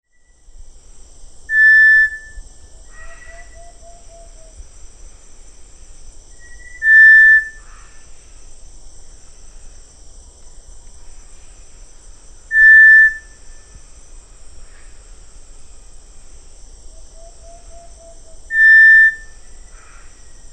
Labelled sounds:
Cinereous Tinamou (Crypturellus cinereus)
- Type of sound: song
- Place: Amazonia Lodge, Alto Madre de Dios, Peru
- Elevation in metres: 550
- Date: 2009-04-13 16:05